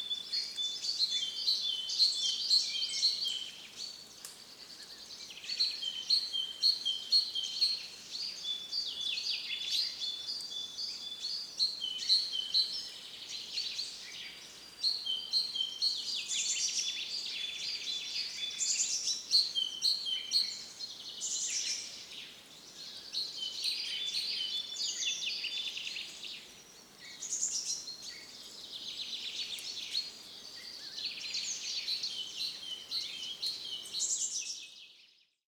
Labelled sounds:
Great Tit (Parus major)
- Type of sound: song